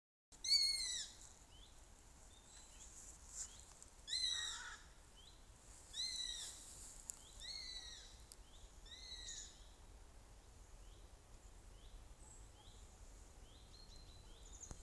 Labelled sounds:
Eurasian Sparrowhawk (Accipiter nisus)
- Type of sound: begging call
- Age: juvenile
- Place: Groendomein Duvelpoel (Winkelveld) (near Puurs-Sint-Amands), Antwerpen, Vlaams Gewest, Belgium
- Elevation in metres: 0
- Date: 2022-07-17 11:30
- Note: Recorded with recforge II pro on smartphone. 3 birds present. Unanswered begging calls. uncertain between Accipiter nisus and Accipiter gentilis. But leaning more towards the first. But because in doubt, uploaded as a mystery. Birds were in the bushes and not visible. 1 of the birds took flight and i could then see it for a second. white with streaked breast. wings and tail striped